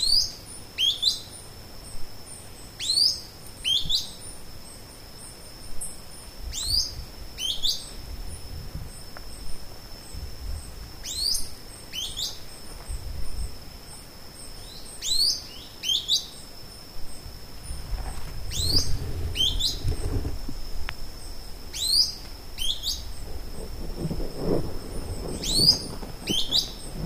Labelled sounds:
Ochre-cheeked Spinetail (Synallaxis scutata)
- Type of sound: song